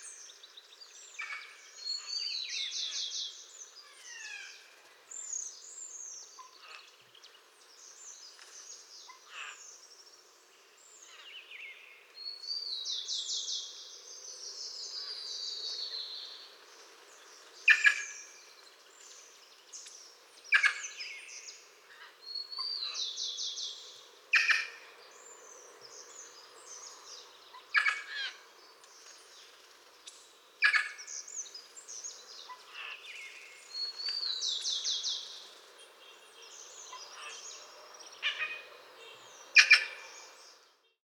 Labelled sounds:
Plush-crested Jay (Cyanocorax chrysops)
- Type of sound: call